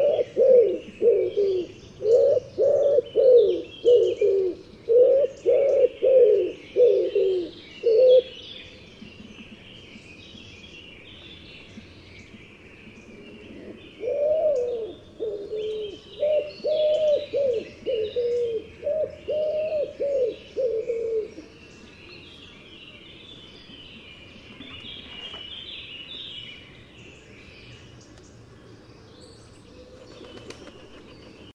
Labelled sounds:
Common Wood Pigeon (Columba palumbus)
- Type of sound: song